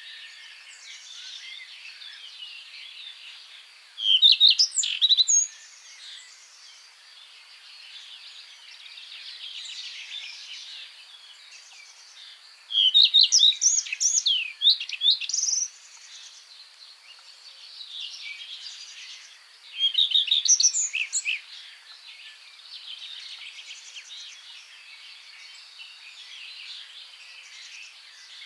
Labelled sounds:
Common Redstart (Phoenicurus phoenicurus)
- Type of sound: song